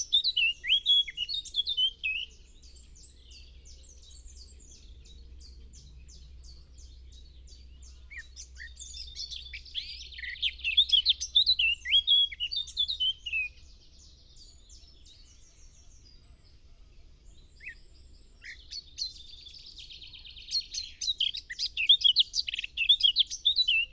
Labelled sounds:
Eurasian Blackcap (Sylvia atricapilla)
- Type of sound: song